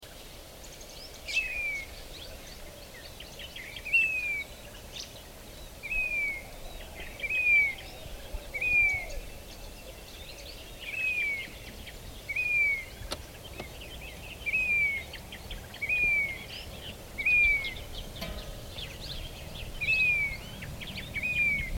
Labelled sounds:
Grey-bellied Cuckoo (Cacomantis passerinus)
- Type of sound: call
- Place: Masinagudi, Tamil Nadu, India
- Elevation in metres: 950
- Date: 2015-07-16 14:30
- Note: Adult bird was calling continuously